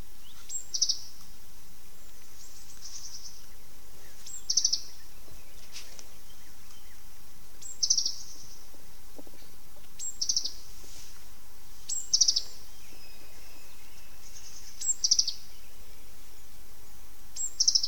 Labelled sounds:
Great Tit (Parus major)
- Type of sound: call